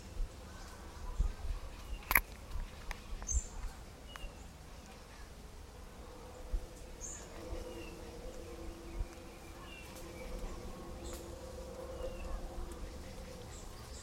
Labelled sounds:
Blue-naped Chlorophonia (Chlorophonia cyanea)
- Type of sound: call
- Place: Águas da Prata, São Paulo, Brazil
- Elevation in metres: 1100
- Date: 2014-08-30 10:30